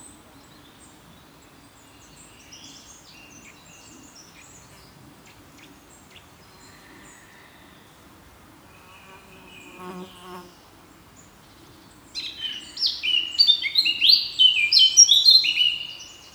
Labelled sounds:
Eurasian Blackcap (Sylvia atricapilla)
- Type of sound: song